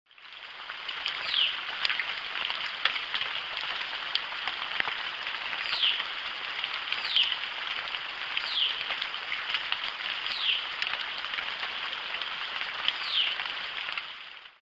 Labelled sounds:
Turquoise Jay (Cyanolyca turcosa)
- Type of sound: call
- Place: Carretera El Cisne - Ambocas, Loja, Ecuador
- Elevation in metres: 1600
- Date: 2010-12-28 08:00
- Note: A single bird sighted in a raining day